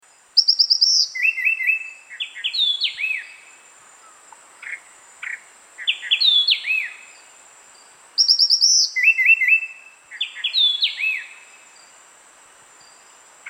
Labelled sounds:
White-breasted Wood Wren (Henicorhina leucosticta)
- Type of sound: song
- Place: Cerro Pirre (lower), Panama
- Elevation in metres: 90
- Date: 2016-12-16